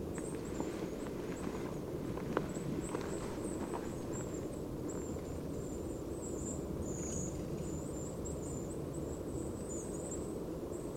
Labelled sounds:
Common Firecrest (Regulus ignicapilla)
- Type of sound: call